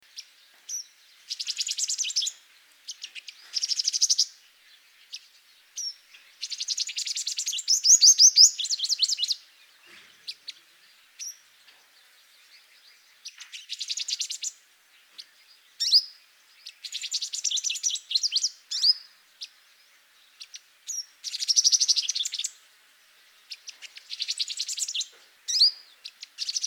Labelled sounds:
Purple Sunbird (Cinnyris asiaticus)
- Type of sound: song
- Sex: male
- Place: Bhuj, Kutch, Gujarat, India
- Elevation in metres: 110
- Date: 2016-01-25 14:52
- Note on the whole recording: Same bird as XC409744, XC409745